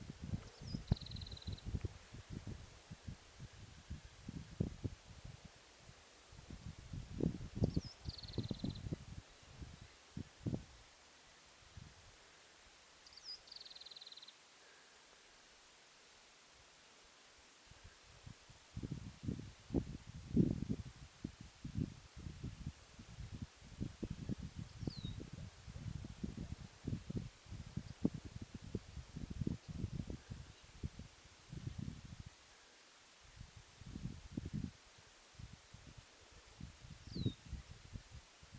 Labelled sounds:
Streaked Scrub Warbler (Scotocerca inquieta)
- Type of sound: song
- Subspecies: buryi
- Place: Abha, Aseer Province, Saudi Arabia
- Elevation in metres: 2500
- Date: 2020-01-04 08:00